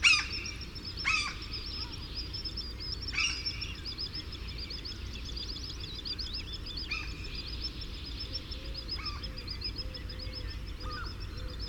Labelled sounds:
Common Gull (Larus canus)